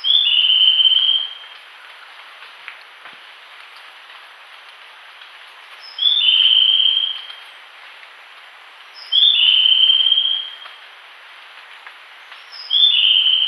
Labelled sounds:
White-breasted Wood Wren (Henicorhina leucosticta)
- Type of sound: song